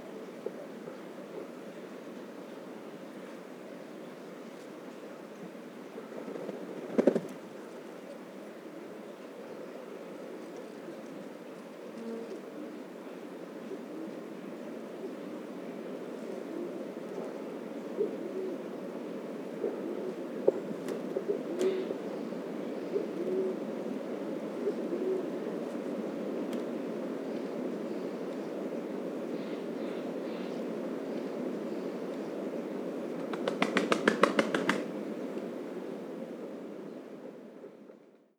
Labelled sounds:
Band-tailed Pigeon (Patagioenas fasciata)
- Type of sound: song